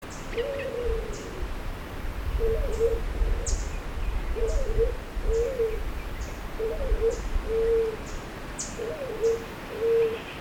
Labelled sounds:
White-crowned Pigeon (Patagioenas leucocephala)
- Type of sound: song
- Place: Puerto Plata, Dominican Republic
- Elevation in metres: 60
- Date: 2015-01-24 14:30